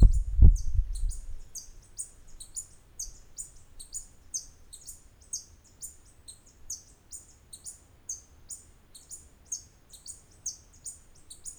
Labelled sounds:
Lesser Violetear (Colibri cyanotus)
- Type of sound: song